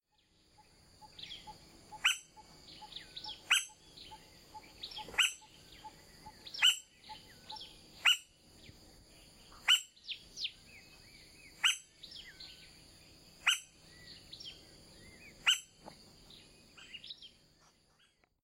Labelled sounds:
Laced Woodpecker (Picus vittatus)
- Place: KSNP; Kuala Selangor, Selangor, Malaysia
- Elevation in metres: 10
- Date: 2020-09-16 10:30
- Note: Recorded with Zoom H2N